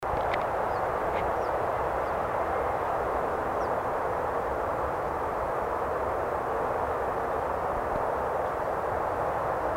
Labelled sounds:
Western Yellow Wagtail (Motacilla flava)
- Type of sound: flight call
- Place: Waasmunster, Oost-Vlaanderen, Vlaanderen, Belgium
- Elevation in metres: 20
- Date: 2016-08-30 07:15
- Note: during a migration count; I'm still a beginner when it comes to flight calls, could this be an ortolan bunting or have i overlooked a more common species?